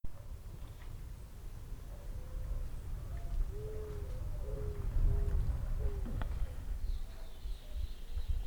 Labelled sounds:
Eared Dove (Zenaida auriculata)
- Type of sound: song
- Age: adult
- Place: Caturaí-Goiás Rio dos peixes, Brazil
- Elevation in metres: 700
- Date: 2023-05-25 6:45
- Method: in the hand